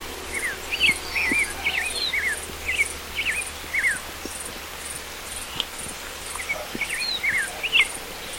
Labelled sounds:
Golden Grosbeak (Pheucticus chrysogaster)
- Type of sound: song
- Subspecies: chrysogaster
- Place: San Pablo Province, Cajamarca, Peru
- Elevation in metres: 2000
- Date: 2014-05-15 13:00